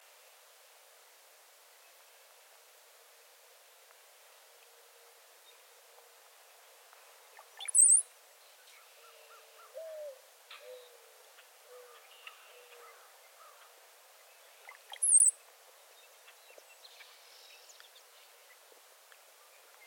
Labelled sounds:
Brown-headed Cowbird (Molothrus ater)
- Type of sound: song
- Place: Peterborough, Peterborough County, Ontario, Canada
- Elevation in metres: 220
- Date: 2015-04-05 11:30
- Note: Recorded from car window...sitting on fence post 20 ft away. Gives high pitched song twice in recording. Track filtered. BHCO have just returned from the south